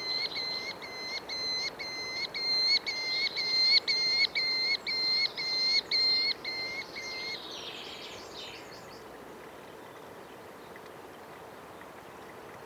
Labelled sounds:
Merlin (Falco columbarius)
- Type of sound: call